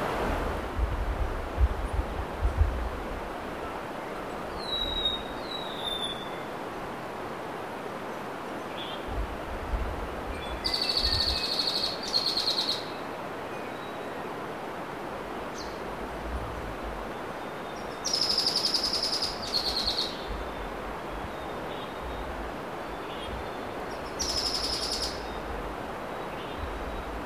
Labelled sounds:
Yellowhead (Mohoua ochrocephala)
- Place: Routeburn, New Zealand
- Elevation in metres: 200
- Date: 2011-11-08